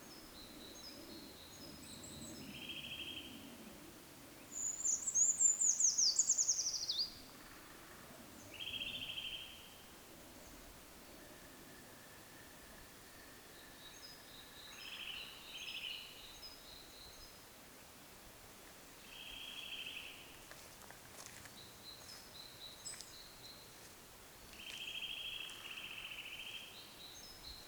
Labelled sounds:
Eurasian Treecreeper (Certhia familiaris)